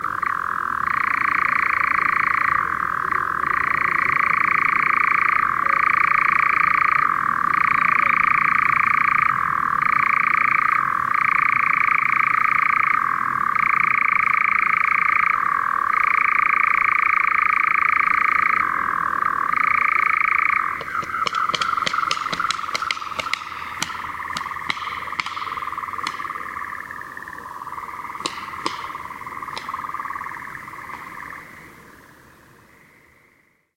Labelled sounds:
European Nightjar (Caprimulgus europaeus)
- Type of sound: song, wing-beat
- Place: Leivonmäki, Joutsa, Central Finland, Finland
- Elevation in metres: 130
- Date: 2007-05-15 07:00